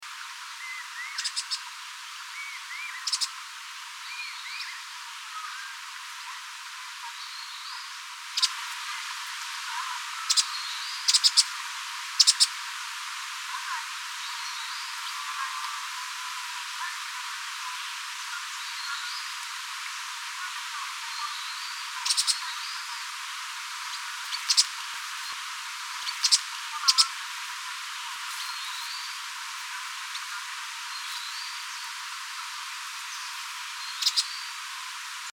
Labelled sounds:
Ashy-throated Parrotbill (Sinosuthora alphonsiana)
- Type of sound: call
- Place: Yu Jia Village nr Nan Jiao, Sichuan (not far from Chengdu), China
- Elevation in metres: 500
- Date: 2012-06-06 16:00
- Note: Filtered to remove low pitch sounds - river and people talking. Along a canal in the village with bamboo patches. Two birds together